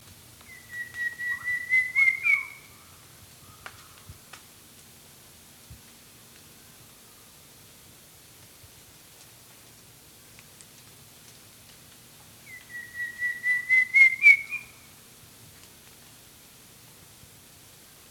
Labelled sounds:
Speckle-breasted Antpitta (Cryptopezus nattereri)
- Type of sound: song
- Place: Serra da Graciosa, Paraná, Brazil
- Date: 2004-08-08 07:00
- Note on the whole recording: ID certainty 100%. (Archiv. tape 333 side A track 4 seq. A)